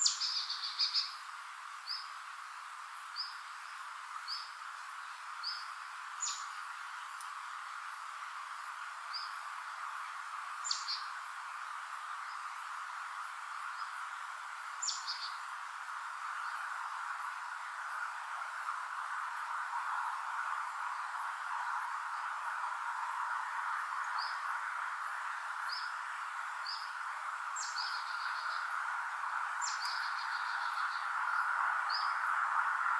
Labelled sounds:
Marsh Tit (Poecile palustris)
- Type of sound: call